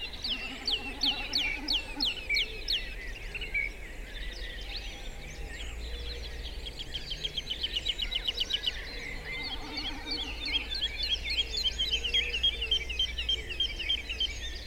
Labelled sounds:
Woodlark (Lullula arborea)
- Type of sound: song